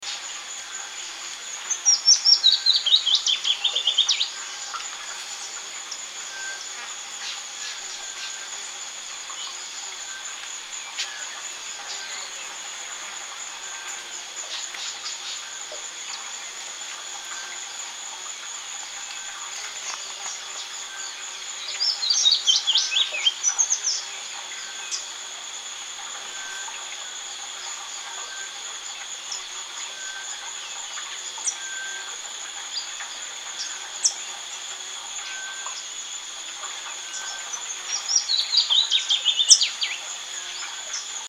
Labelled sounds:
Willow Warbler (Phylloscopus trochilus)
- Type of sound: song
- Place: Mvuu, Liwonde, Malawi
- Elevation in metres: 480
- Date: 2015-12-06 17:28